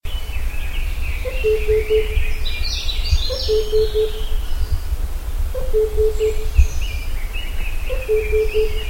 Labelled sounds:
Himalayan Cuckoo (Cuculus saturatus)
- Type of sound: song
- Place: Hunan province, Ba Da Gong Shan, China
- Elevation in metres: 1500
- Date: 2010-06-02